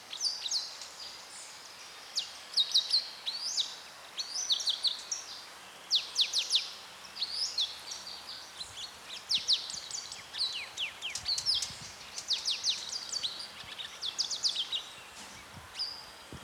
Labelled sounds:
African Pied Wagtail (Motacilla aguimp)
- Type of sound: song